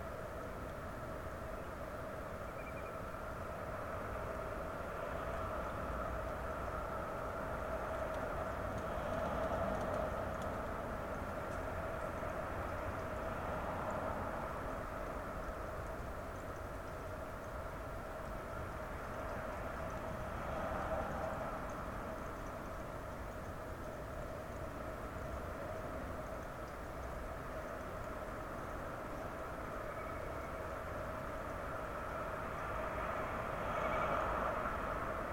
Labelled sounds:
Eurasian Whimbrel (Numenius phaeopus)
- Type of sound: nocturnal flight call